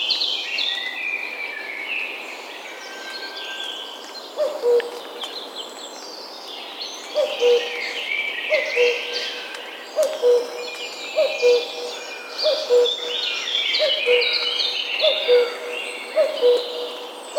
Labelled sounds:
Common Cuckoo (Cuculus canorus)
- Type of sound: song